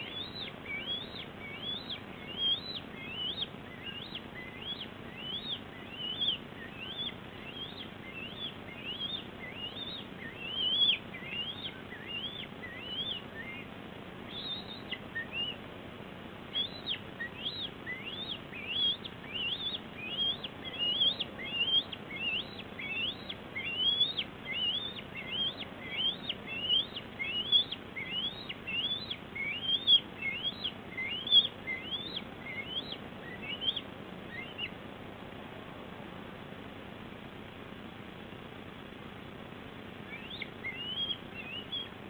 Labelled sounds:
Crested Honey Buzzard (Pernis ptilorhynchus)
- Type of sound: begging call